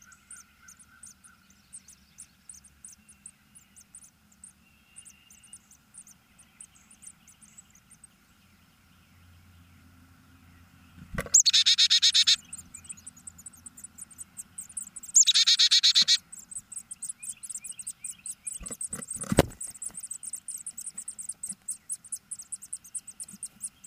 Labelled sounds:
Carolina Chickadee (Poecile carolinensis)
- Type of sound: call